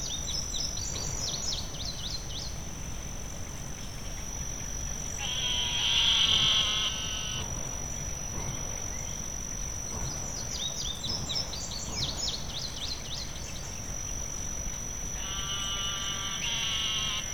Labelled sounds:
Eastern Narrow-mouthed Toad (Gastrophryne carolinensis)
- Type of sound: advertisement call